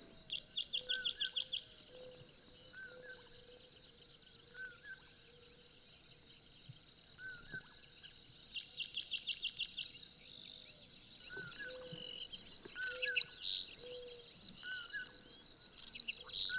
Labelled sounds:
Common Poorwill (Phalaenoptilus nuttallii)